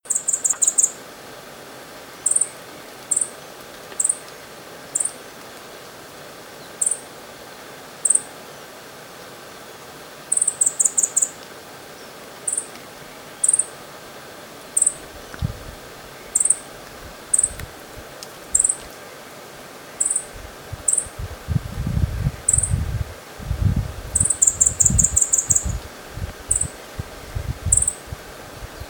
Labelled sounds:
Red Fody (Foudia madagascariensis)
- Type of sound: song
- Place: Saint-Denis, Saint Denis, France
- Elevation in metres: 1300
- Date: 2016-02-28 07:30